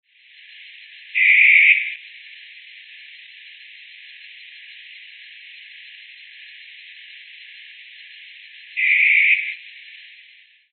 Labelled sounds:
American Barn Owl (Tyto furcata)
- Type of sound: song
- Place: Reserva Otamendi, Campana, Buenos Aires, Argentina
- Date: 2001-11-20